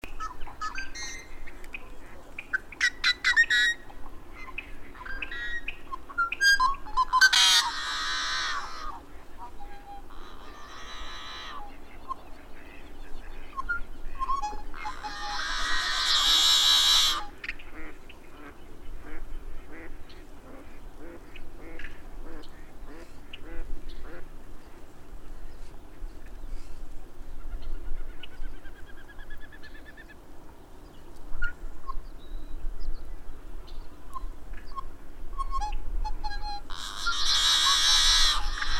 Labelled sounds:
Yellow-headed Blackbird (Xanthocephalus xanthocephalus)
- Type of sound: song
- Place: Humboldt, SK, Canada
- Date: 2013-05-05 07:33